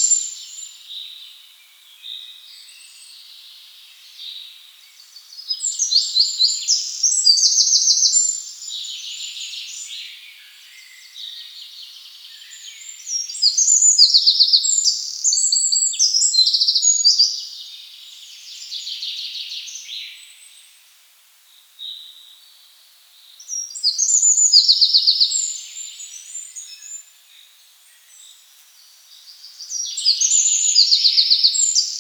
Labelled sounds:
Eurasian Wren (Troglodytes troglodytes)
- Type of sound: song